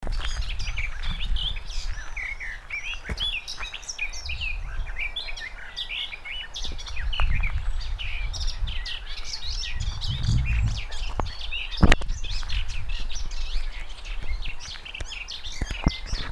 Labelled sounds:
Garden Warbler (Sylvia borin)
- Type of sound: song
- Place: Rottenschwil, Muri, Aargau, Switzerland
- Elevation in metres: 380
- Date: 2015-05-30 09:00